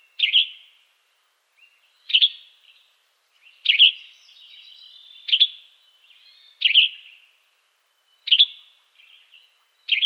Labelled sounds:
Western Tanager (Piranga ludoviciana)